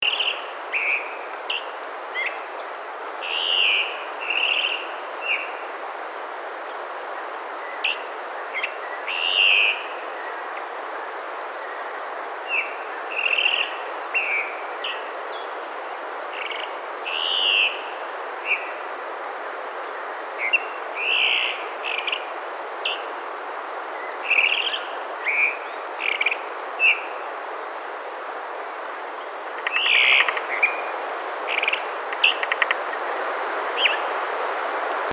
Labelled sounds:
Long-tailed Thrush (Zoothera dixoni)
- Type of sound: song
- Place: below Mengbishan, Sichuan, China
- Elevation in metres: 4100
- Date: 2013-06-01 12:15
- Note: Same bird as on XC161201, XC161203 singing from the very top of a tall pine tree